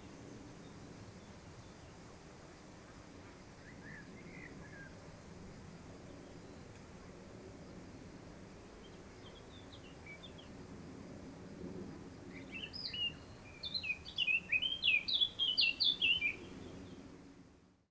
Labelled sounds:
Eurasian Blackcap (Sylvia atricapilla)
- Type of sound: song